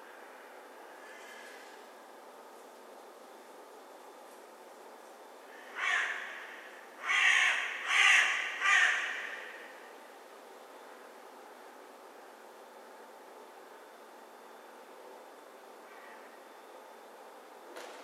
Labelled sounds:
Hooded Crow (Corvus cornix)